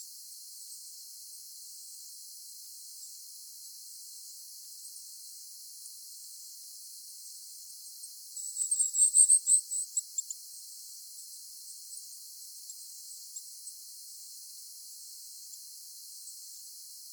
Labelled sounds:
Goldcrest (Regulus regulus)
- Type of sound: contact call